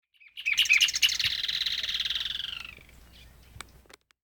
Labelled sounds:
Yellow-chinned Spinetail (Certhiaxis cinnamomeus)
- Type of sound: song
- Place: Pé da Serra da corcunda do camelo no riacho do Minador-Pão de Açúcar-Alagoas-Brasil, Brazil
- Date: 2012-03-18 13:00
- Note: gravado no pé da serra corcunda de camelo no riacho do Minador-Pão de Açúcar-Alagoas-Brasil